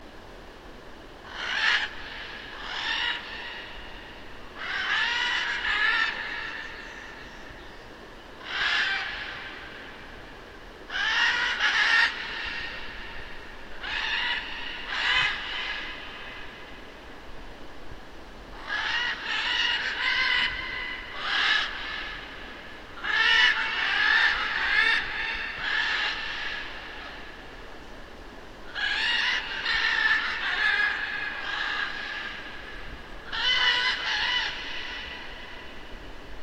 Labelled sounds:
Military Macaw (Ara militaris)
- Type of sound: call
- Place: canyon del sabino Santa María Tecomavaca, Santa María Tecomavaca, Oaxaca, Mexico
- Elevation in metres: 650
- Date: 2017-08-26 09:00
- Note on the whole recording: widltronics mono amplified Tascam DR 05